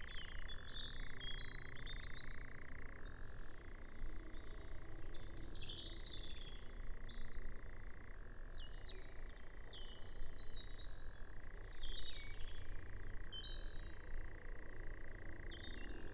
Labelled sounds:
European Nightjar (Caprimulgus europaeus)
- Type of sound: song